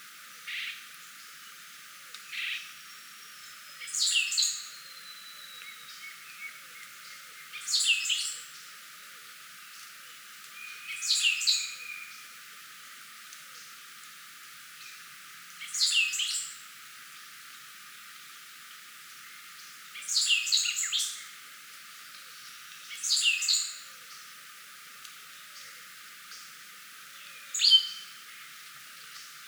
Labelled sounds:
Green-chinned Euphonia (Euphonia chalybea)
- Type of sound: song